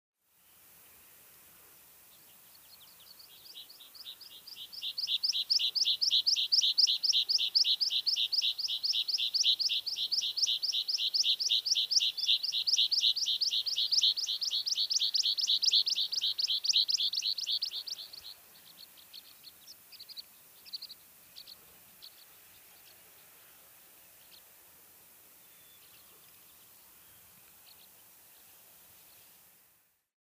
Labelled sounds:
Buff-bellied Pipit (Anthus rubescens)
- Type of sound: flight display
- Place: Beartooth Pass area, Park County, Wyoming, United States
- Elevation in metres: 3200
- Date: 2015-06-03 08:00
- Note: above treeline in alpine tundra